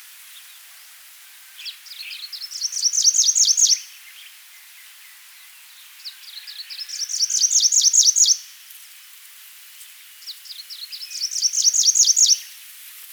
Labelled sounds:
Grey-breasted Prinia (Prinia hodgsonii)
- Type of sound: song
- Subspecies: erro
- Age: adult
- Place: Nong Sarai, Pak Chong District, Nakhon Ratchasima, Thailand
- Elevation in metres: 440
- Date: 2024-01-03 09:20